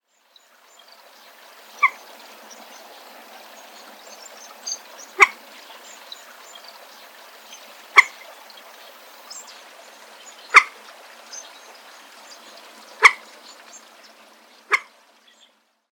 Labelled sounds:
Common Moorhen (Gallinula chloropus)
- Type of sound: call
- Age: adult
- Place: City of Matlosana (near Klerksdorp), Southern DC, North West, South Africa
- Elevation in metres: 1300
- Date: 2021-03-22 15:00
- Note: Calling from reeds in small river